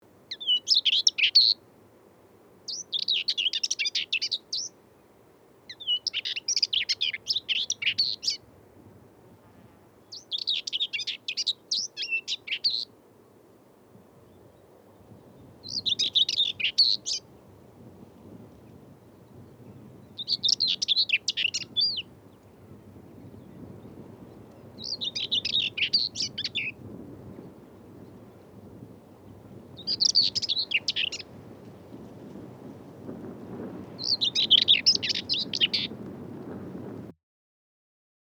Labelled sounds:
Common Whitethroat (Curruca communis)
- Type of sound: song
- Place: Schoorl, Bergen, Noord-Holland, Netherlands
- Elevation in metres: 20
- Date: 2021-06-01 11:30
- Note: duinen, laag struikgewas, zonnig, 25 graden C, westenwind 3